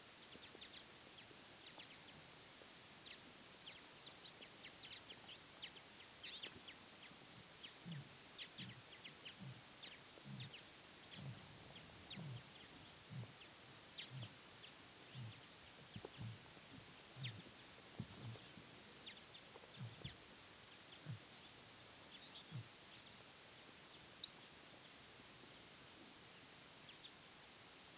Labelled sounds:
Twite (Linaria flavirostris)
- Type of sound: flight call, nocturnal flight call
- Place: Chandmani, Khovd, Mongolia
- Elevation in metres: 3200
- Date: 2022-09-02 06:00